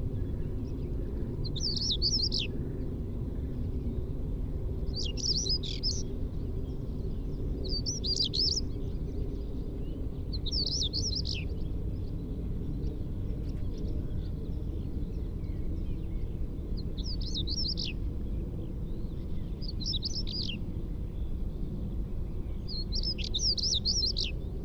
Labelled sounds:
African Stonechat (Saxicola torquatus)
- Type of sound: song
- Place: Maastricht, Maastricht, Limburg, Netherlands
- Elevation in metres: 40
- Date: 2023-04-15 10:30
- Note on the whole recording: With sturnus vulgaris at the end